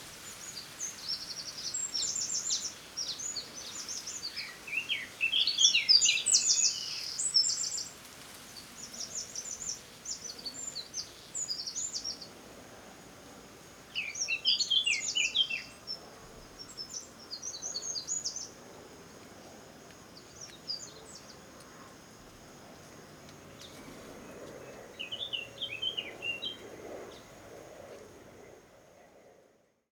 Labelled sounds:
Eurasian Wren (Troglodytes troglodytes)
- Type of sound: song